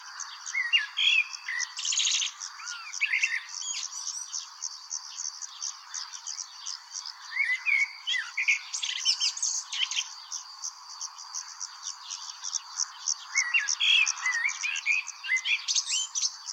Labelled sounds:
Common Blackbird (Turdus merula)
- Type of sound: begging call, song
- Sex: male
- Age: adult, nestling
- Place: Kupina, Velika Kopanica, Općina Oprisavci, Brod-Posavina County, Croatia
- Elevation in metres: 80
- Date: 2022-06-11 18:30